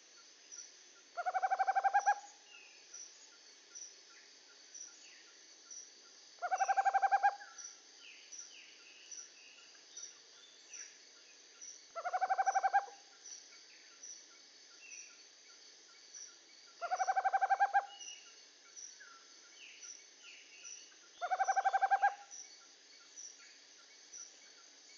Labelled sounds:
Tropical Screech Owl (Megascops choliba)
- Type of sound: song